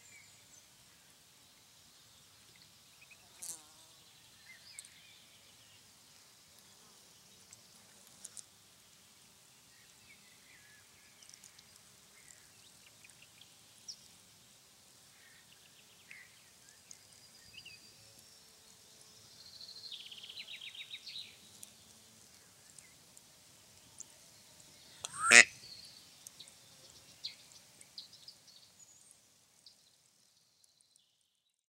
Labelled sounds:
Gadwall (Mareca strepera)
- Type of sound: call